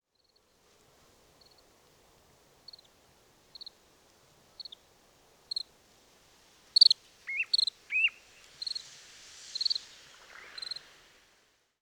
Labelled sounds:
Temminck's Stint (Calidris temminckii)
- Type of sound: alarm call, call, flight call
- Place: Tullgarn, Hölö, Södermanland, Sweden
- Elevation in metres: 0
- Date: 2021-08-22 09:01
- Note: Recorded: General observations: Muddy shore of a shallow sea bay. Wet pastures in the sorroundings. Single Temmick's Stint calling while flying pass the recordist, landing on the shore some 10 metres away, accompanied by three 1K Common Ringed Plovers, Charadrius hiaticula. Clear skies. Temperature: 15°C/59°F. Northwesterly wind, moderate breeze. Other distinguishable species: Sound classification and rendering: NatureGuides, 2020, Birds of Western Palearctic, AppStore; Svensson, Mullarney and Zetterström, 2009, Collins Bird Guide, Second Edition, HarperCollinsPublishers Recording equipment: Dodotronic Hi-sound Stereo AOL Parabolic Microphone, Sony PCM-A10 Recorder